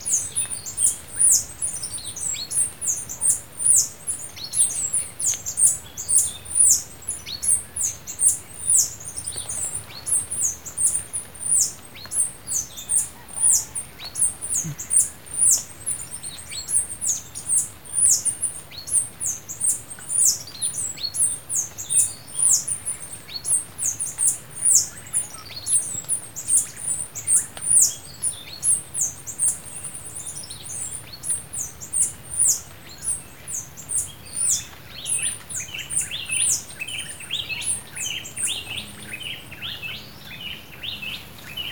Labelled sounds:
Perija Brushfinch (Arremon perijanus)
- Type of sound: song